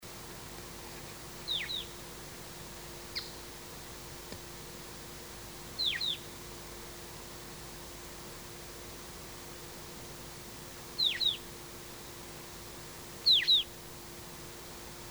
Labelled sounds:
White-collared Jay (Cyanolyca viridicyanus)
- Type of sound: call
- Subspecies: jolyaea
- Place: Carpish Tunnel, near Huanuco, Peru
- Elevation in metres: 2760
- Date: 1983-08-08